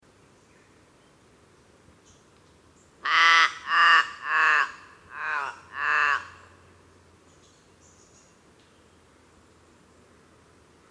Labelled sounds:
Forest Raven (Corvus tasmanicus)
- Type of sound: call
- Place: Sheffield, Kentish Council, Tasmania, Australia
- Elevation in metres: 260
- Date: 2020-05-31 09:30